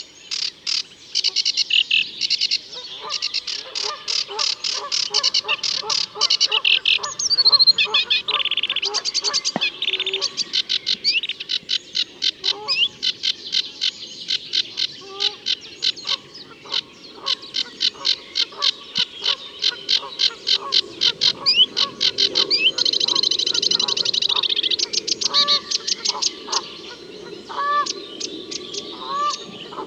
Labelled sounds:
Sedge Warbler (Acrocephalus schoenobaenus)
- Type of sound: song